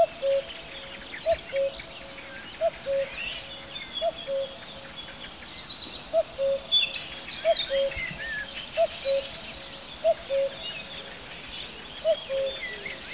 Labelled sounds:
Common Cuckoo (Cuculus canorus)
- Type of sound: song